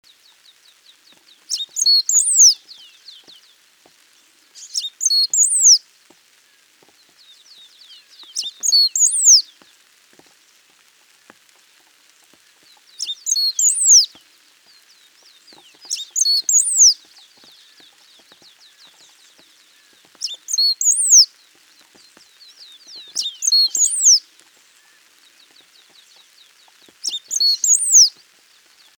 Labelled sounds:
Pampa Finch (Embernagra platensis)
- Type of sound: song
- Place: Serra da Canastra, Minas Gerais, Brazil
- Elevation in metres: 1500
- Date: 2002-10-30 06:24
- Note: Upper park - gallery scrub in cerrado - on tree c. 25 m away